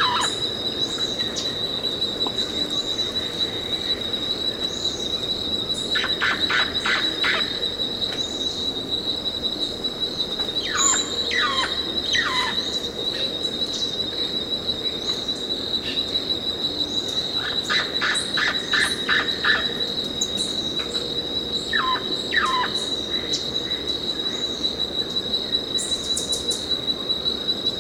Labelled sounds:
Southern Mealy Amazon (Amazona farinosa)
- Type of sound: call